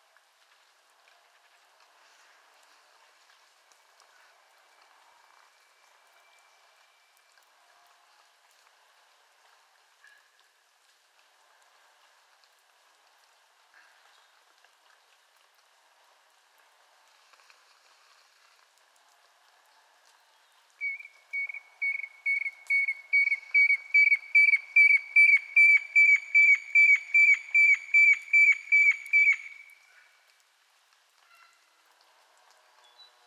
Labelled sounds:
Eared Quetzal (Euptilotis neoxenus)
- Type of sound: song